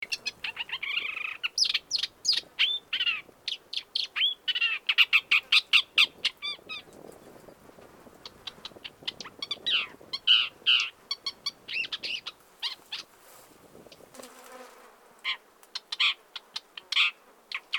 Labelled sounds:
Isabelline Shrike (Lanius isabellinus)
- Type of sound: song
- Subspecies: isabellinus
- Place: Khudat Lake, Khankhongor, Ömnögovi, Mongolia
- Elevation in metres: 1400
- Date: 2017-05-25 18:35
- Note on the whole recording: Same bird as XC411930, XC411931. Seemed to be singing in dense vegetation